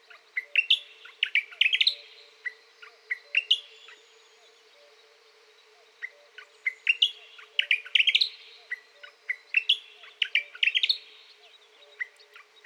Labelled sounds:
Gray's Grasshopper Warbler (Helopsaltes fasciolatus)
- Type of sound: song